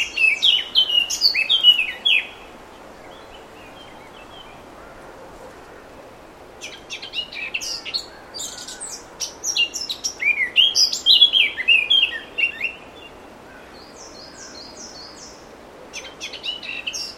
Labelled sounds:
Eurasian Blackcap (Sylvia atricapilla)
- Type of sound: song